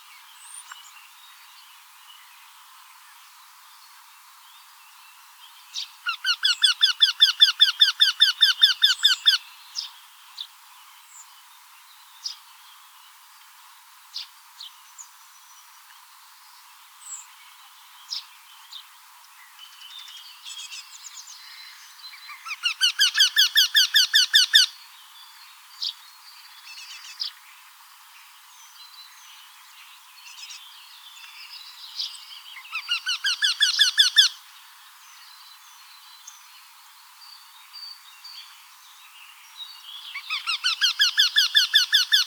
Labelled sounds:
Eurasian Wryneck (Jynx torquilla)
- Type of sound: song